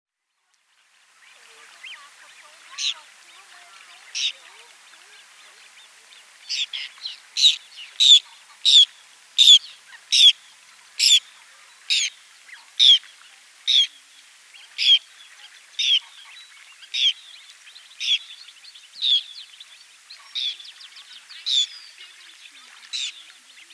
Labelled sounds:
Whiskered Tern (Chlidonias hybrida)
- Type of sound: begging call
- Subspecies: hybrida
- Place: Gemeinde Sankt Andrä am Zicksee (near Sankt Andrä am Zicksee), Neusiedl am See, Burgenland, Austria
- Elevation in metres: 120
- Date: 2015-08-09 19:00